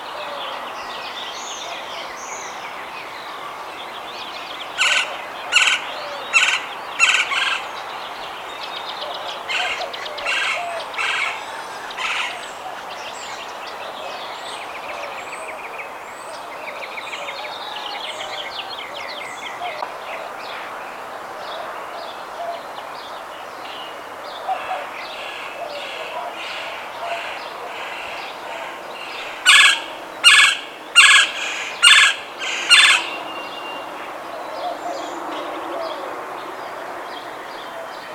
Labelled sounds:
Gila Woodpecker (Melanerpes uropygialis)
- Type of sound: call